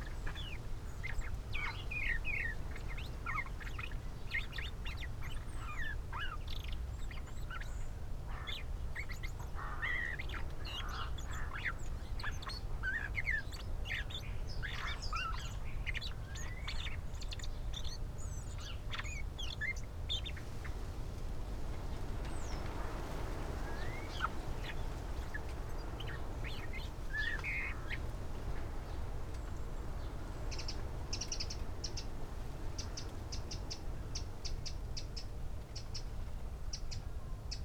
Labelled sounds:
Common Blackbird (Turdus merula)
- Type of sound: subsong